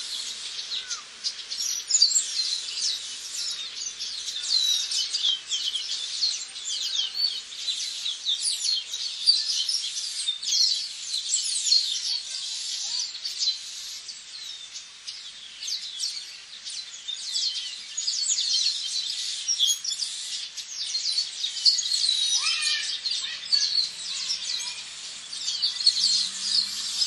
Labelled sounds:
Chestnut-capped Blackbird (Chrysomus ruficapillus)